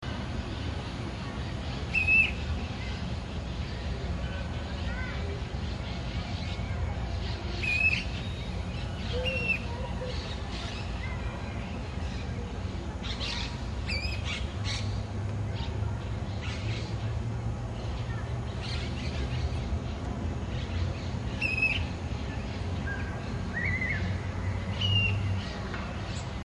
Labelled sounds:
Narrow-billed Woodcreeper (Lepidocolaptes angustirostris)
- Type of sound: call
- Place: Parque Rivera.Montevideo, Uruguay
- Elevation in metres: 00
- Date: 2007-07-04 15:30